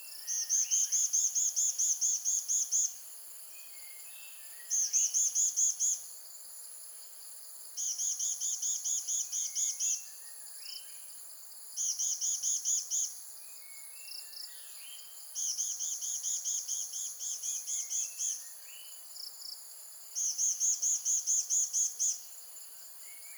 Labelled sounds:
Rufescent Prinia (Prinia rufescens)
- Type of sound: call